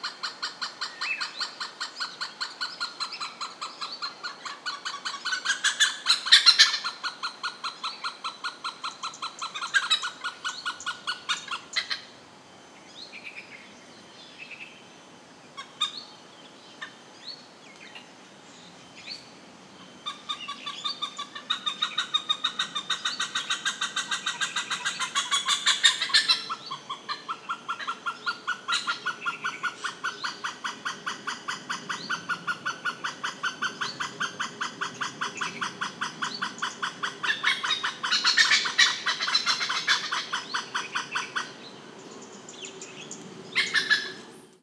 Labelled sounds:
Oriental Pied Hornbill (Anthracoceros albirostris)
- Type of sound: call